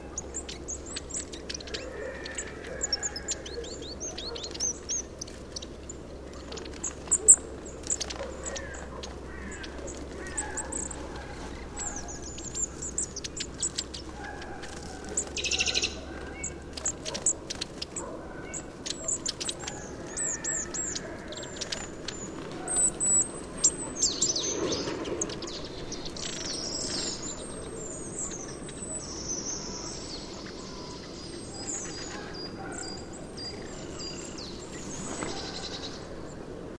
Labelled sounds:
Long-tailed Tit (Aegithalos caudatus)
- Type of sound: song